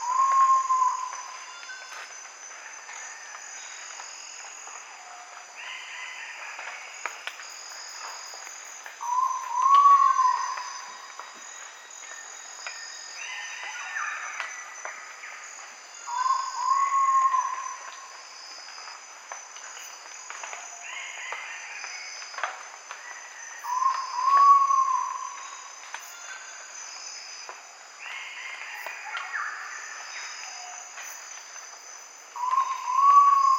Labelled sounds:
Ivory-breasted Pitta (Pitta maxima)
- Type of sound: song